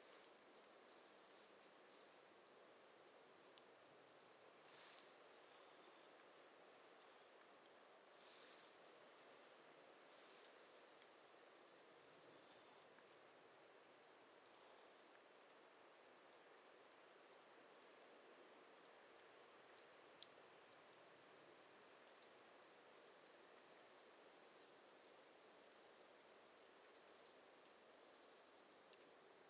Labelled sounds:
Hazel Grouse (Tetrastes bonasia)
- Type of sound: song